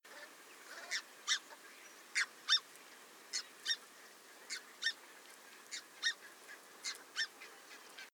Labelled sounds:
Red-breasted Goose (Branta ruficollis)
- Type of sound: call
- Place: Buren, Ameland, Friesland, Netherlands
- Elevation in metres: 0
- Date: 2021-04-16 12:08